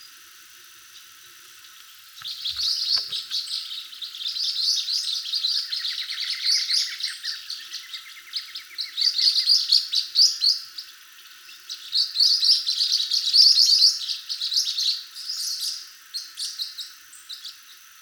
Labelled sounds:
Cobalt-rumped Parrotlet (Forpus xanthopterygius)
- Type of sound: call